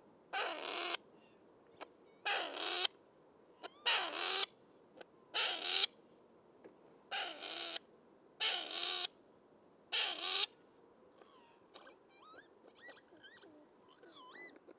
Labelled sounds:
Grey Partridge (Perdix perdix)
- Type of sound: song